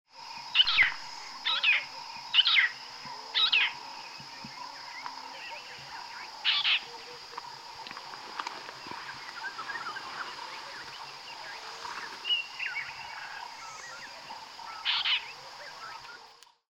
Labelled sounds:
Hartlaub's Spurfowl (Pternistis hartlaubi)
- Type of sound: call
- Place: Omaruru area west, Namibia
- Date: 2016-11-11 5:45